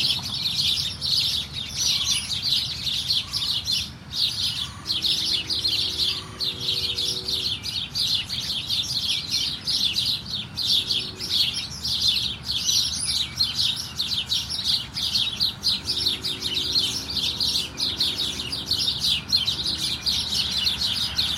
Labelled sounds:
House Sparrow (Passer domesticus)
- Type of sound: call